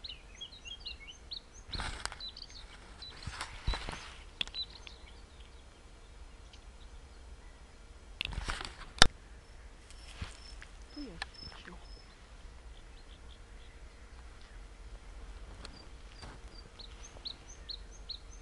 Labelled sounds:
Bluethroat (Luscinia svecica)
- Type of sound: song